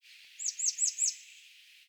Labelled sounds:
Grey Wagtail (Motacilla cinerea)
- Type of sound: song
- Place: Garmisch-Partenkirchen (near Oberammergau), Upper Bavaria, Bavaria, Germany
- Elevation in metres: 900
- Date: 2023-04-30 12:30